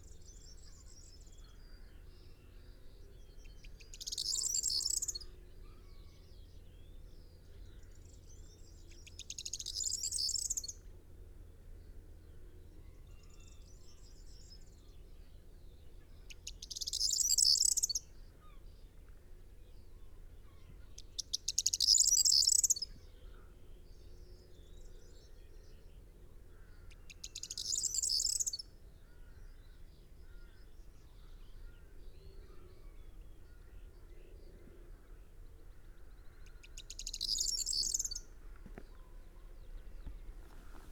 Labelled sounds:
Corn Bunting (Emberiza calandra)
- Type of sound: song